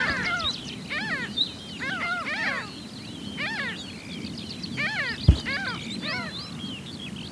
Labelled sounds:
Mediterranean Gull (Ichthyaetus melanocephalus)
- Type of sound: call
- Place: Arrondissement Antwerpen (near Kalmthout), Antwerp, Flanders, Belgium
- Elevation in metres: 20
- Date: 2022-04-14 10:00